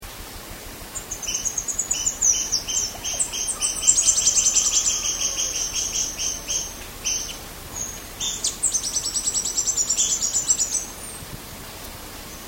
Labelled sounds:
Montane Foliage-gleaner (Anabacerthia striaticollis)
- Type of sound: Song
- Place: Bolivia Serranía Bellavista, La Paz 1250 -, Bolivia
- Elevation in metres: 1650
- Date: 1997-01-09 9:41